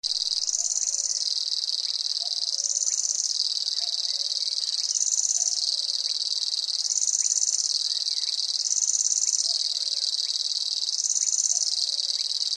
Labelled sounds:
River Warbler (Locustella fluviatilis)
- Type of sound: song
- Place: Biebrza Marshes, Poland
- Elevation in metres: 0
- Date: 2010-06-06
- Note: untypical song